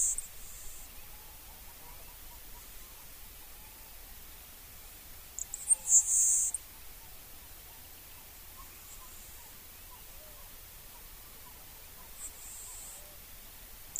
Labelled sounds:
LeConte's Sparrow (Ammospiza leconteii)
- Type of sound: song